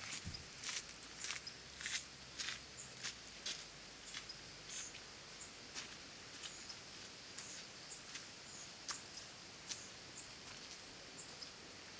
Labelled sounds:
Mediterranean Flycatcher (Muscicapa tyrrhenica)
- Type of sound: call